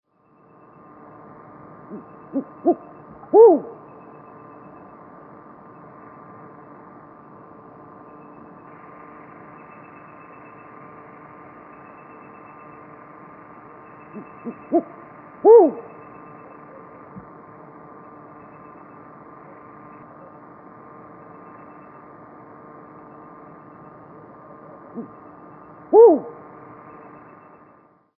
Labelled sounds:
Black-banded Owl (Strix huhula)
- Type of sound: song
- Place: Reserva Tapyta, Caazapa, Paraguay
- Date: 2001-08-01